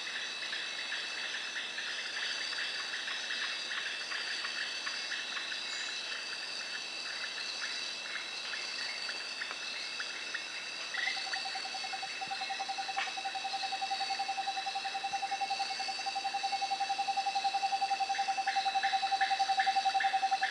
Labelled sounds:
Black-capped Screech Owl (Megascops atricapilla)
- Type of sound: song